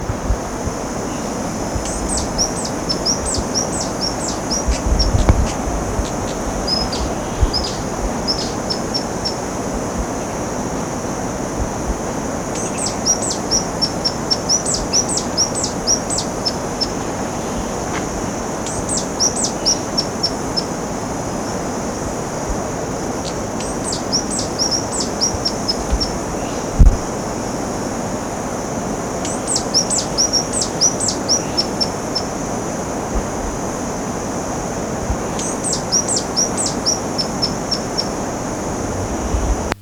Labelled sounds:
Golden-tailed Sapphire (Chrysuronia oenone)
- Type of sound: call
- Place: San Pedro (i.e. Cock of the Rock Lodge), Manu Road (1500-1700), Peru
- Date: 2001-10-18
- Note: series of disyllabic calls; distorted. Habitat: Montane forest (>1000 m asl), Roadside. Ref: CR01B228